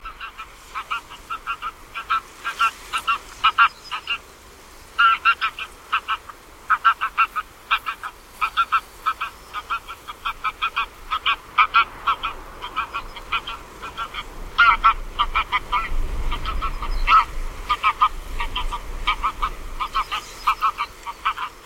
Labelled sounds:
Greylag Goose (Anser anser)
- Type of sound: flight call
- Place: Oulunsalo, Oulu, Finland
- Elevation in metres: 0
- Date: 2011-04-16 06:00